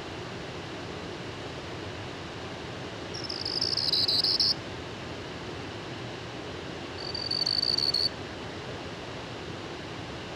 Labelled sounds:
Plumbeous Water Redstart (Phoenicurus fuliginosus)
- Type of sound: song